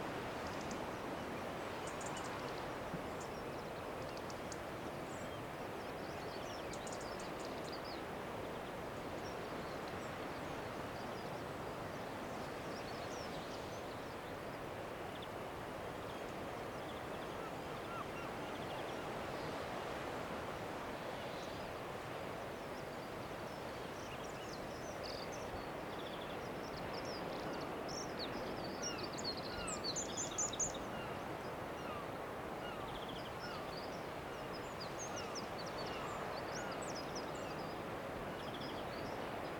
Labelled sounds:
Eurasian Wren (Troglodytes troglodytes)
- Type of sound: song